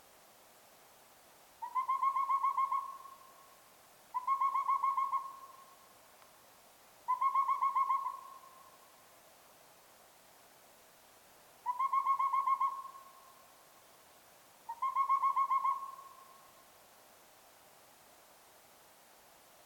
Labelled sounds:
Boreal Owl (Aegolius funereus)
- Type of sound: song
- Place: Stolowe Mts. National Park, near Kudowa-Zdroj, Poland
- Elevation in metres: 700
- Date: 2019-04-09 04:00